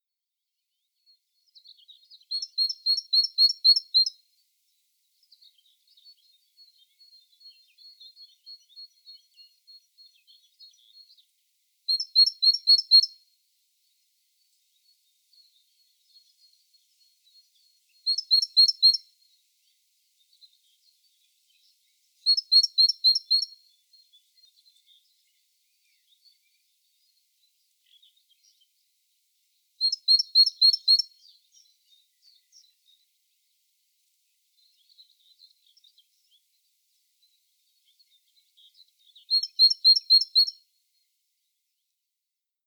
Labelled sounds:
Great Tit (Parus major)
- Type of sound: song
- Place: Wöstebach, Münster, Nordrhein-Westfalen, Germany
- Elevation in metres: 50
- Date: 2017-05-07 13:31